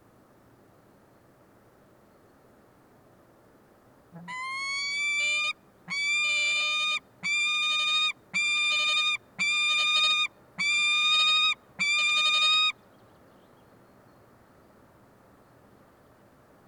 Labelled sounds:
Peregrine Falcon (Falco peregrinus)
- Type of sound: call